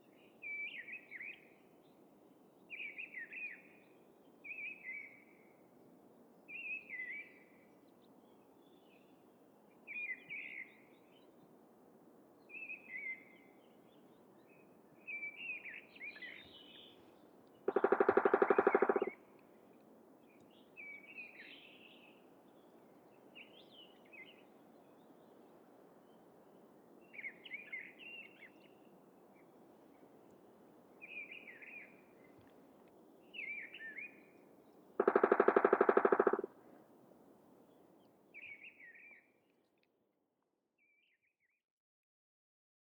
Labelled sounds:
Black Woodpecker (Dryocopus martius)
- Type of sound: drumming